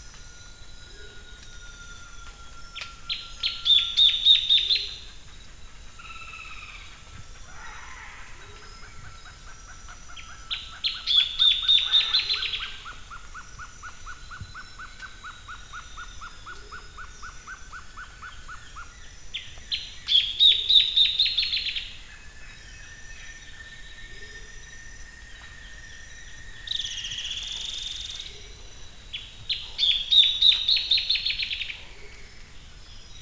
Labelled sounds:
Striated Antbird (Drymophila devillei)
- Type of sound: song